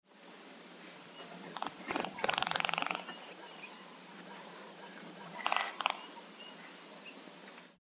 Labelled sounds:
Flappet Lark (Mirafra rufocinnamomea)
- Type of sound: wing flapping
- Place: East part of Queen Elizabeth National Park, Uganda
- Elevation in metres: 950
- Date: 2015-03-03 08:06